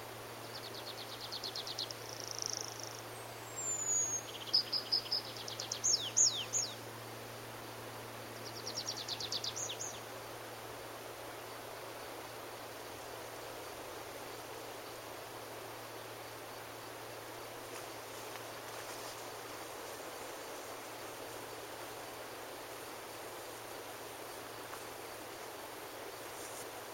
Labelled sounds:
Tree Pipit (Anthus trivialis)
- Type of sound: song